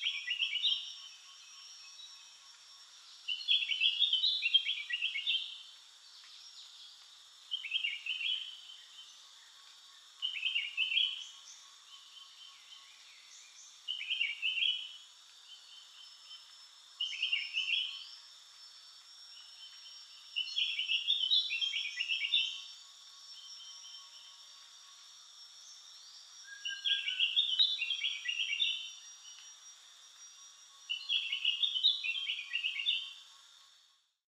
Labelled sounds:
Spectacled Bulbul (Ixodia erythropthalmos)